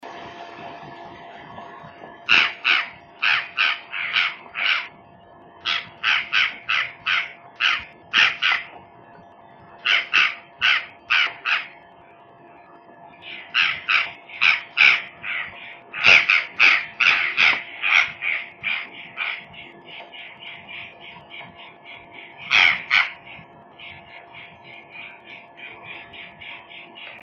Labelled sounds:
Purplish Jay (Cyanocorax cyanomelas)
- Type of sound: alarm call
- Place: Ramos, Salta, Argentina
- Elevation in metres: 960
- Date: 2007-05-18 14:35